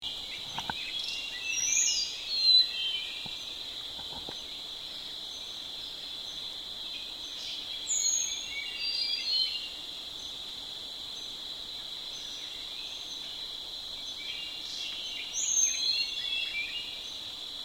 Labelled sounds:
White-throated Jungle Flycatcher (Vauriella albigularis)
- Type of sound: song
- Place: Negros; Patag, Philippines
- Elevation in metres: 840
- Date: 2010-05-14